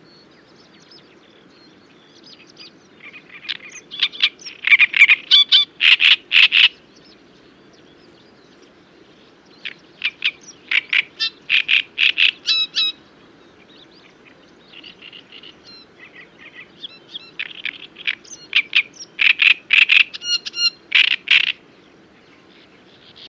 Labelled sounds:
Great Reed Warbler (Acrocephalus arundinaceus)
- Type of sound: song